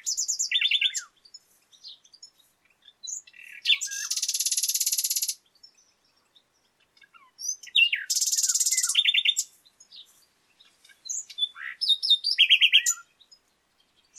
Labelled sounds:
Common Nightingale (Luscinia megarhynchos)
- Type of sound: song